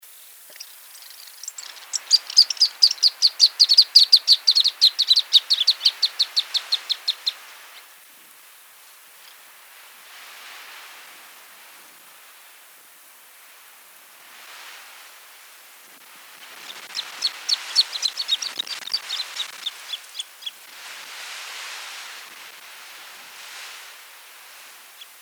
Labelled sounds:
Spot-breasted Thornbird (Phacellodomus maculipectus)
- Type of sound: call, song
- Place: Torrecillas, Santa Cruz, Bolivia
- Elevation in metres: 2675
- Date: 2007-07-05 14:00